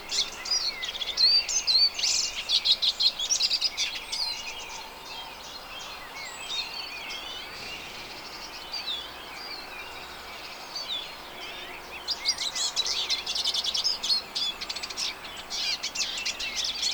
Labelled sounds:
Eurasian Siskin (Spinus spinus)
- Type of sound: song